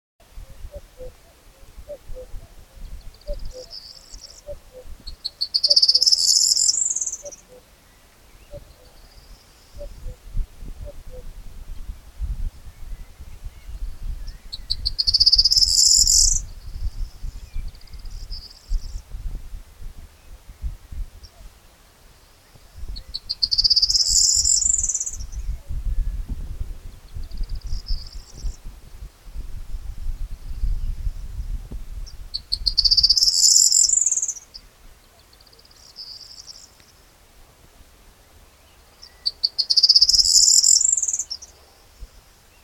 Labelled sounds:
Corn Bunting (Emberiza calandra)
- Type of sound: song
- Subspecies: calandra
- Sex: male
- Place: Zlatinata, Strelcha, Pazardzhik Province, Bulgaria
- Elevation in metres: 480
- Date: 2015-04-22 19:51